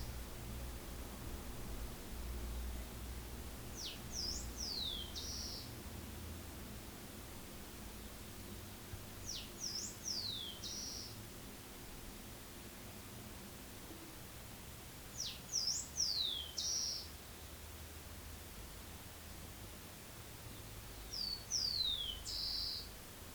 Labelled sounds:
Rufous-collared Sparrow (Zonotrichia capensis)
- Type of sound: song